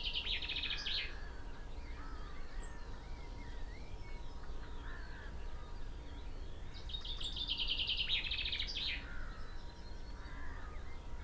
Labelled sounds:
Carrion Crow (Corvus corone)